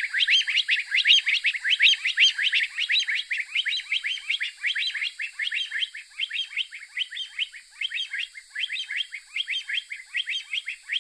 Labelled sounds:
Stone Partridge (Ptilopachus petrosus)
- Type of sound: song